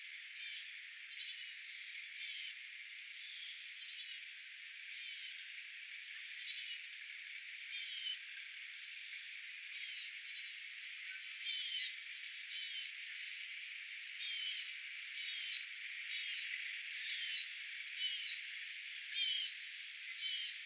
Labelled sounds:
Icterine Warbler (Hippolais icterina)
- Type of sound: begging call
- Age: juvenile
- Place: Berlin, Berlin, Germany
- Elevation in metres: 40
- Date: 2017-07-19 15:30
- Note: two types of calls